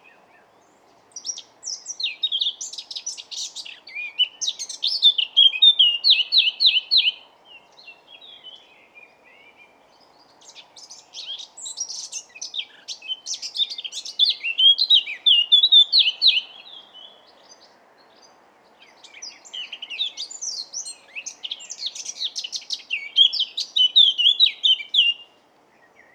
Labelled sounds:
Eurasian Blackcap (Sylvia atricapilla)
- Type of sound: song